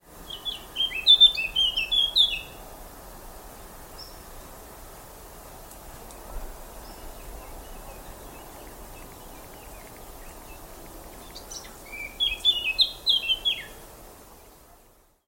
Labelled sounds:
Eurasian Blackcap (Sylvia atricapilla)
- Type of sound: song
- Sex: male
- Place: Pinhal da Gelfa (near Vila Praia de Âncora), Caminha, Viana do Castelo, Portugal
- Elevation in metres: 10
- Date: 2022-08-07 11:25